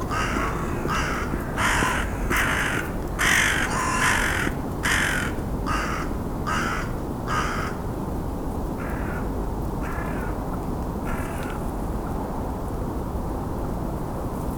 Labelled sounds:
Hooded Crow (Corvus cornix)